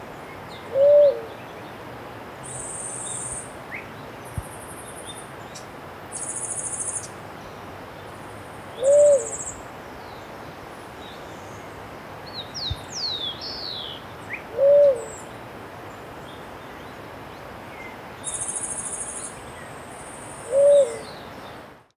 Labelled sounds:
Tolima Dove (Leptotila conoveri)
- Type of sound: song
- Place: Ukuku Rural Lodge, Juntas, Ibague, Tolima, Colombia @ (4.5585, -75.3275), Colombia
- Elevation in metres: 1900
- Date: 2020-07-15 09:00